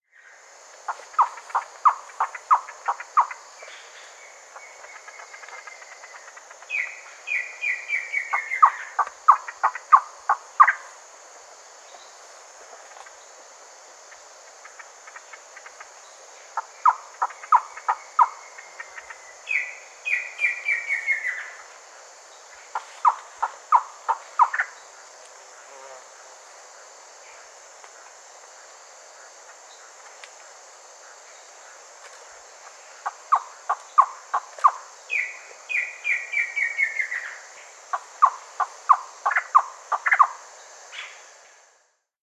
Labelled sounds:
Manu Antbird (Cercomacra manu)
- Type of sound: song
- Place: Pantiacolla Lodge, Madre de Dios, Peru
- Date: 2009-07-27 11:00
- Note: ID certainty 100%. (Archiv. tape 545 side A track 80 seq. A)